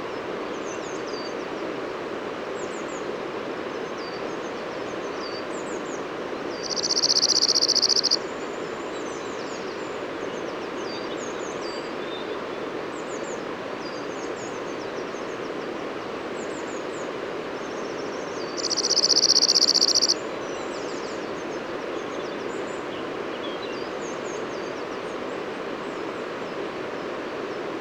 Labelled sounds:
Cirl Bunting (Emberiza cirlus)
- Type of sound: song